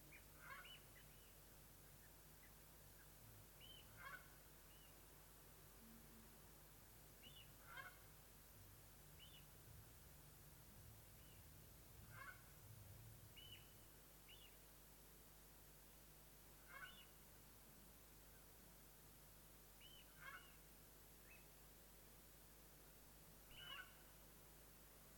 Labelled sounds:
Canada Goose (Branta canadensis)
- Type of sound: call